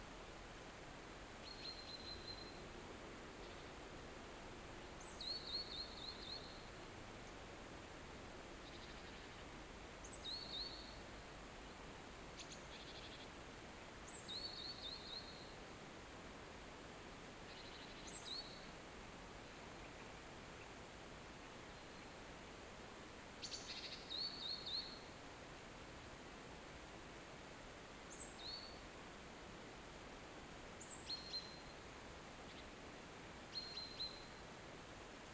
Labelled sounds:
Great Tit (Parus major)
- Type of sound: call
- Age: adult
- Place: Dubrava, Brescki rajon, Brest Region, Belarus
- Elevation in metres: 160
- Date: 2021-09-12 08:22
- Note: There are in the foreground a Great Tit and in the background a Eurasian Blue Tit?